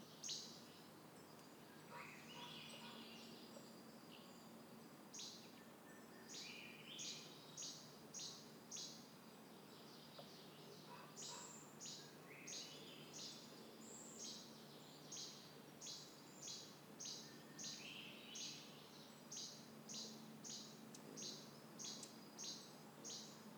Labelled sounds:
Least Flycatcher (Empidonax minimus)
- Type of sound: song